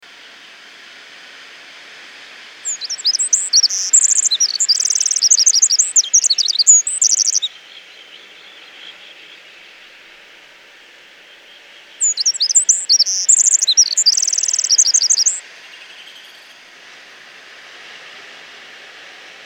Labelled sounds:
Pacific Wren (Troglodytes pacificus)
- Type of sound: song
- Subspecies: alascensis
- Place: St. Paul Island, Pribilof's, Alaska, United States
- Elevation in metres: 60
- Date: 2015-05-25 11:14